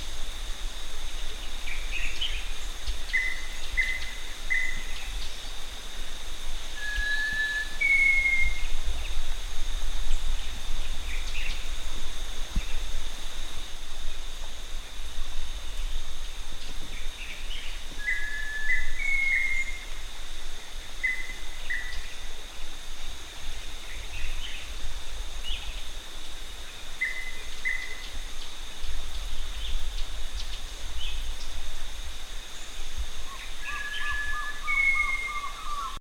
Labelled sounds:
Eastern Bearded Greenbul (Criniger chloronotus)
- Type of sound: call